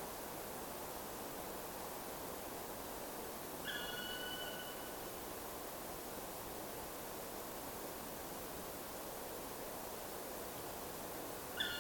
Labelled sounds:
Black Woodpecker (Dryocopus martius)